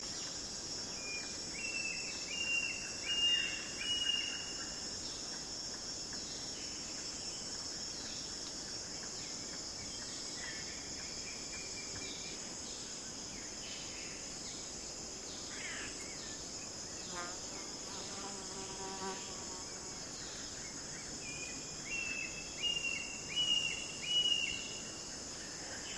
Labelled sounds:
African Cuckoo-Hawk (Aviceda cuculoides)
- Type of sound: call
- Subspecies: batesi
- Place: Parc National du Banco, Ivory Coast
- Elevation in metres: 30
- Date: 2016-02-19 09:00
- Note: Vocalizations probably coming from an immature unseen while calling but seen in flight. Listen for comparison ML69160